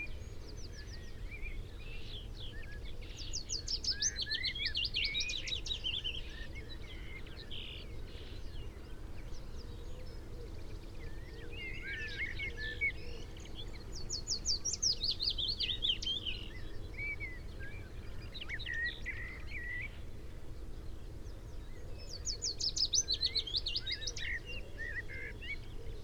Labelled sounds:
Willow Warbler (Phylloscopus trochilus)
- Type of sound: song